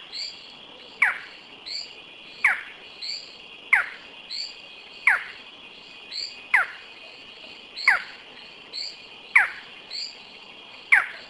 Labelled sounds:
Barred Forest Falcon (Micrastur ruficollis)
- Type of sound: song